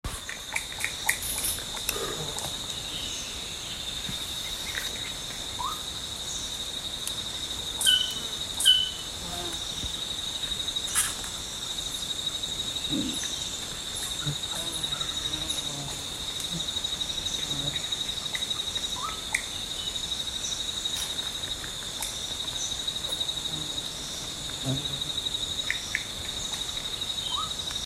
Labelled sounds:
Chestnut Wattle-eye (Platysteira castanea)
- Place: Bakoumba, Lekoko, Haut-Ogooue, Gabon
- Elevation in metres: 600
- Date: 2021-06-10 09:47
- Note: Wing snapping and call at the edge of an old secondary forest